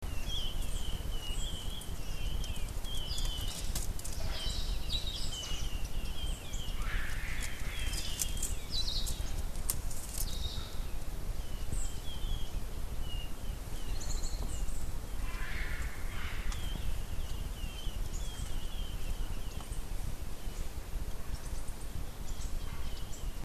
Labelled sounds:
Heuglin's White-eye (Zosterops poliogastrus)
- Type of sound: song
- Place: Menagesha, Ethiopia
- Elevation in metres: 2611
- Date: 2009-12-27
- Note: Olive Baboons calling in background